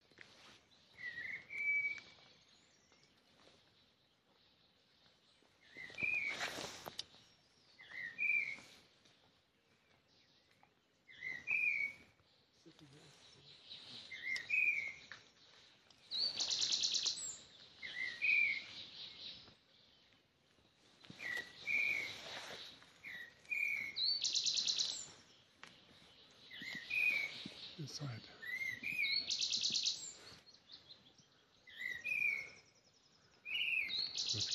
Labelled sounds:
White-chested Alethe (Chamaetylas fuelleborni)
- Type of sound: song
- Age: adult
- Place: Magamba, west usambara, Tanzania
- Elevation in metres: 1700
- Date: 2022-11-16 7:44